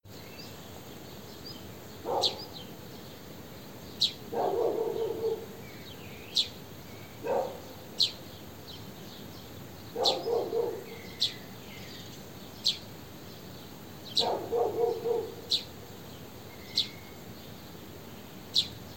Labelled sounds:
House Sparrow (Passer domesticus)
- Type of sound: call
- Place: Cuenca Alta del Manzanares (near Soto del Real), Madrid, Comunidad de Madrid, Spain
- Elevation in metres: 950
- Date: 2020-05-24 16:56